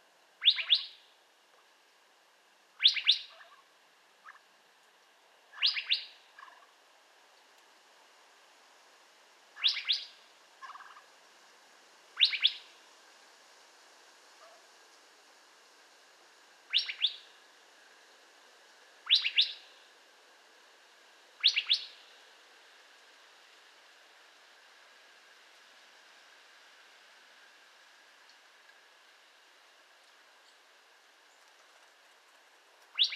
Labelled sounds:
Curve-billed Thrasher (Toxostoma curvirostre)
- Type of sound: dawn calling